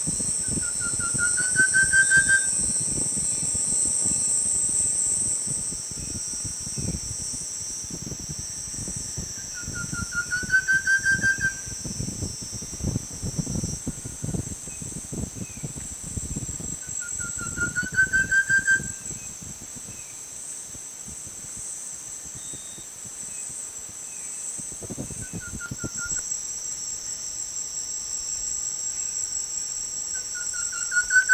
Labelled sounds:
Thicket Antpitta (Hylopezus dives)
- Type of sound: song